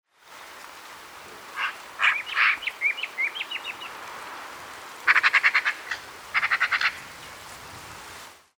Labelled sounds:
Eurasian Magpie (Pica pica)
- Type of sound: call
- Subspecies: bactriana
- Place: Korgalzhyn region, Akmola, Kazakhstan
- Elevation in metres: 300
- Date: 2013-05-11 19:00